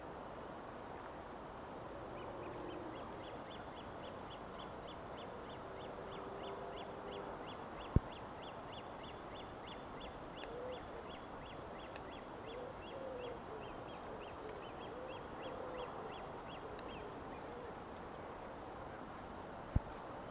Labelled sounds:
Eurasian Wigeon (Mareca penelope)
- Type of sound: alarm call
- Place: Great Britain (near Ashton Keynes), Wiltshire, England, United Kingdom
- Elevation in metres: 80
- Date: 2020-09-09 17:30
- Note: Recorded on Olympus LS-12 handheld